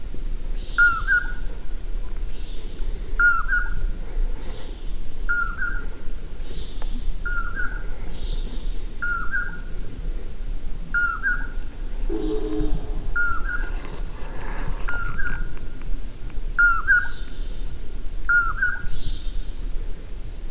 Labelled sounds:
Common Poorwill (Phalaenoptilus nuttallii)
- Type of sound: song
- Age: adult
- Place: Southeast fork of Deadman's Canyon, Ruby Mountains, Elko County, Nevada, United States
- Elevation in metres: 1850
- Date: 2022-06-14 03:30
- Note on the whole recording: This bird was calling in a woodland of Pinyon Pine, Utah Juniper, and Mountain Mahogany. No wind or rain temperature 30 degrees F